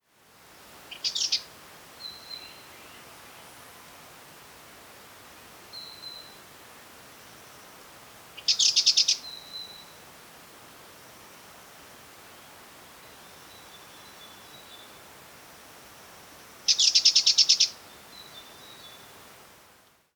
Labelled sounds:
Sardinian Warbler (Curruca melanocephala)
- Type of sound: call
- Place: Conceição de Tavira, Tavira, Faro, Portugal
- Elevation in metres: 40
- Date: 2020-03-11 11:17